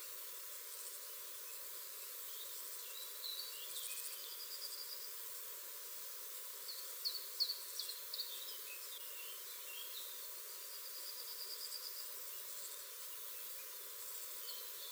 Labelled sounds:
Common Chiffchaff (Phylloscopus collybita)
- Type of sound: song